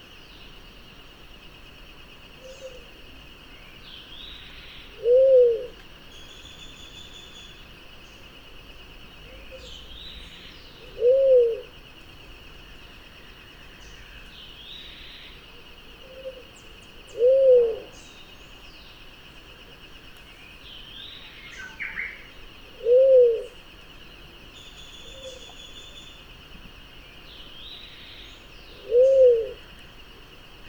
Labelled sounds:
Tolima Dove (Leptotila conoveri)
- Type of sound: song